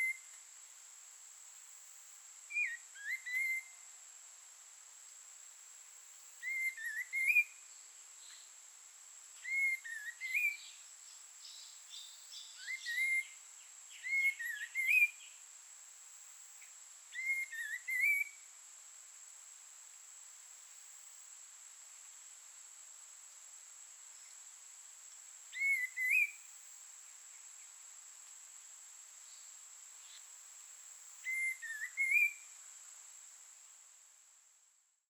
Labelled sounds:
Abbott's Babbler (Malacocincla abbotti)
- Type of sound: song